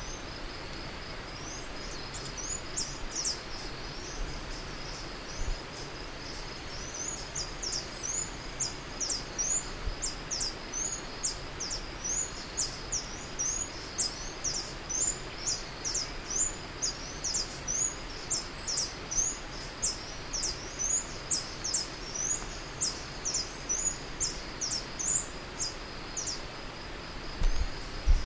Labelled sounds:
Scale-throated Hermit (Phaethornis eurynome)
- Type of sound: song